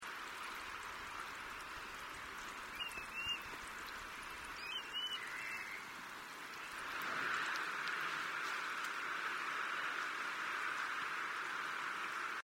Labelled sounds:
Grey Plover (Pluvialis squatarola)
- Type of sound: flight call
- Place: Delta de l'Ebre, El Montsià, Catalunya, Spain
- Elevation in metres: 0
- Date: 2021-08-16 10:00